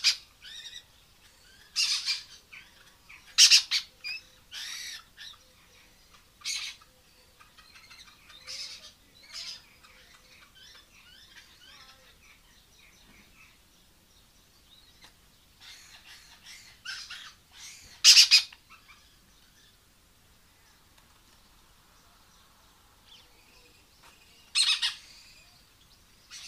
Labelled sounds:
Lesser Kestrel (Falco naumanni)